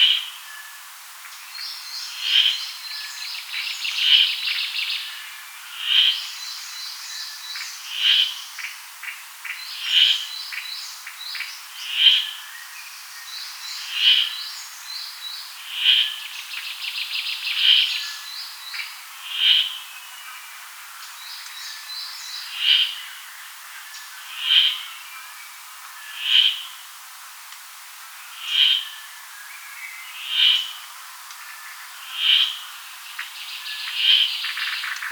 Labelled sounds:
Dark Batis (Batis crypta)
- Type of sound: song